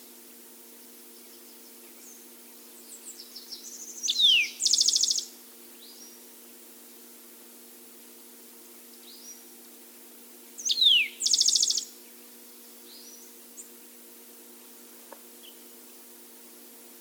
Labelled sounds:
Collared Towhee (Pipilo ocai)